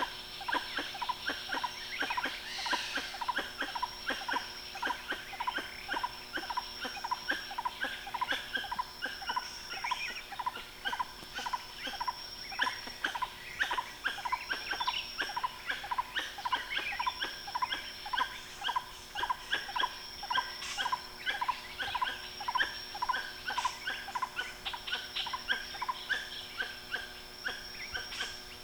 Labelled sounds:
Green-eared Barbet (Psilopogon faiostrictus)
- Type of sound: song